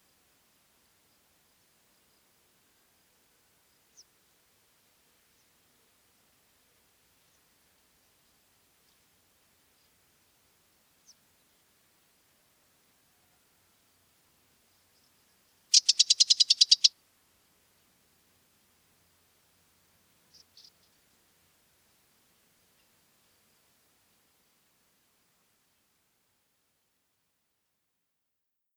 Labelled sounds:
Sardinian Warbler (Curruca melanocephala)
- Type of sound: call